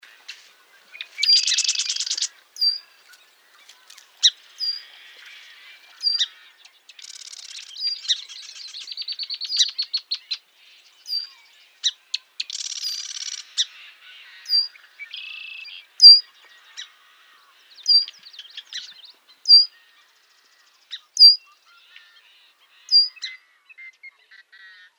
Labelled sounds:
Song Sparrow (Melospiza melodia)
- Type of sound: call
- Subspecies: juddi
- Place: Bowdoin National Wildlife Refuge, Phillips Co., Montana, United States
- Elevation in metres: 600
- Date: 2014-06-06 09:17